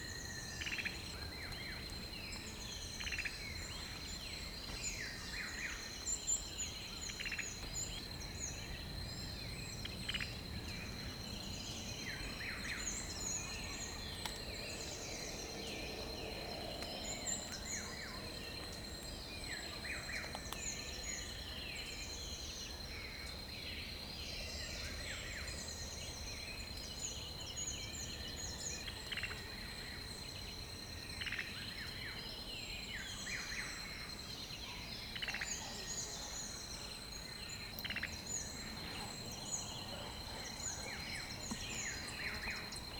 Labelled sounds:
Rusty-fronted Tody-Flycatcher (Poecilotriccus latirostris)
- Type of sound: song
- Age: adult
- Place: Parque Estadual Altamiro de Moura Pacheco, Goianápolis, Goiás, Brazil
- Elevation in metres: 800
- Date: 2022-11-20 5:35
- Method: in the hand